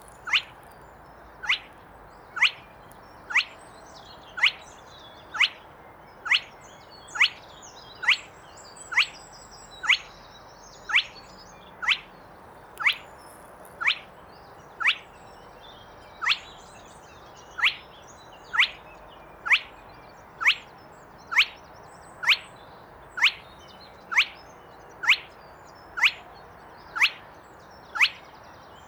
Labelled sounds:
Spotted Crake (Porzana porzana)
- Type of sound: song
- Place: Longjumeau, Essonne, Île-de-France, France
- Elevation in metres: 40
- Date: 2021-04-22 06:30